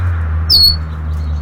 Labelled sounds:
Coal Tit (Periparus ater)
- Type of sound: call
- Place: Gimillan, Cogne, Valle d'Aosta, Italy
- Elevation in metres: 1787
- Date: 2024-04-05 08:28